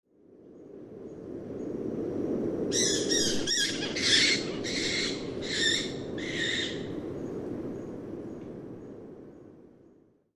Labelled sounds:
Chattering Kingfisher (Todiramphus tutus)
- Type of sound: call
- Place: Coastal Rainforest, Lake Te Roto area, Atiu, Cook Islands, New Zealand
- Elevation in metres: 20
- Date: 2012-08-01 08:32
- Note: Bird flying onto perch in mid to high strata of coastal rainforest. Recording equipment: Telinga Pro 7 Stereo Dat Mic, Sound devices 702